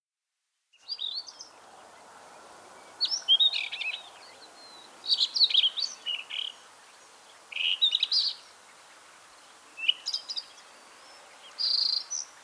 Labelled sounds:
Rufous-tailed Scrub Robin (Cercotrichas galactotes)
- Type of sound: song
- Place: Har Hanegev Hadromi, Be'er Sheva, South District, Israel
- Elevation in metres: 400
- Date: 2016-04-14 14:33